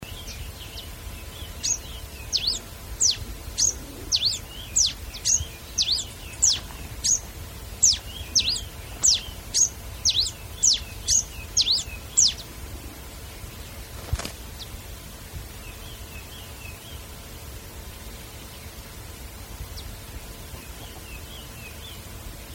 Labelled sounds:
Rusty-browed Warbling Finch (Microspingus erythrophrys)
- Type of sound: dawn song
- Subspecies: erythrophrys
- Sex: male
- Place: Catamarca: between Las Juntas and La Silleta, Argentina
- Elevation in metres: 2000
- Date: 2022-11-27 05:48
- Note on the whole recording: Podocarpus forest.~Undoubtedly the same individual as XC no. 764569